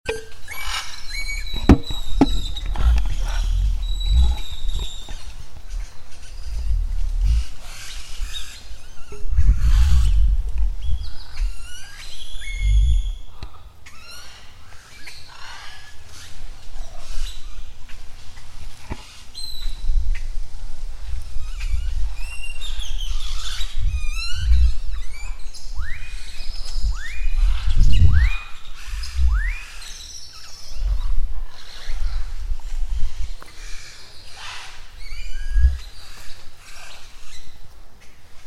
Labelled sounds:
Great-tailed Grackle (Quiscalus mexicanus)
- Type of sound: call
- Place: The Lodge at Pico Bonito, Honduras
- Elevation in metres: 360
- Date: 2014-10-15 08:30